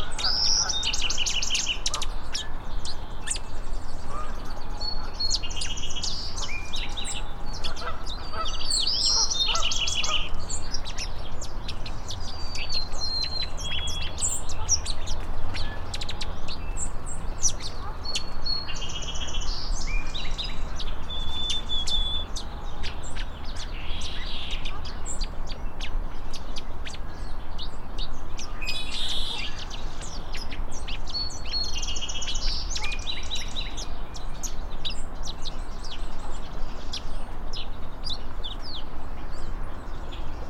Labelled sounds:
Sooty Fox Sparrow (Passerella unalaschcensis)